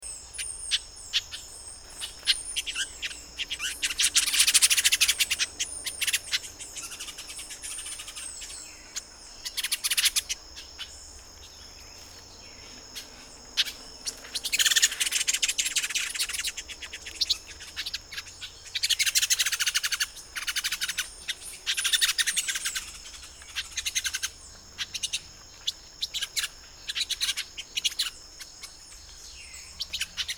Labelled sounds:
Scarlet-rumped Tanager (Ramphocelus passerinii)
- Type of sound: call
- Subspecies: passerinii
- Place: La Selva, Sarapiqui, Heredia, Costa Rica
- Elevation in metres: 400
- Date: 2011-02-10 06:35
- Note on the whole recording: natural vocalization; calls from a flock of three birds